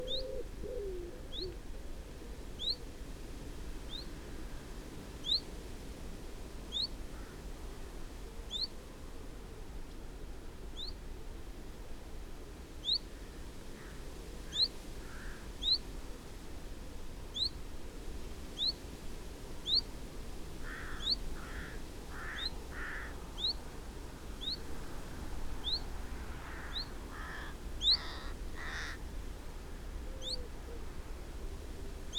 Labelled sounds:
Common Chiffchaff (Phylloscopus collybita)
- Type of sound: call
- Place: Ryedale District (near East Lutton), North Yorkshire, England, United Kingdom
- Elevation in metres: 90
- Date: 2013-09-07 07:59